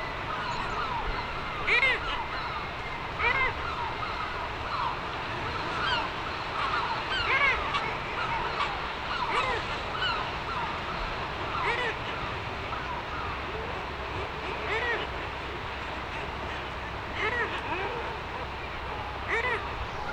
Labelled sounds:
Common Murre (Uria aalge)
- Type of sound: call
- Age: adult
- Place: Cap Fréhel, France
- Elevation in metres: 30
- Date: 2024-02-12 13:00
- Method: in the hand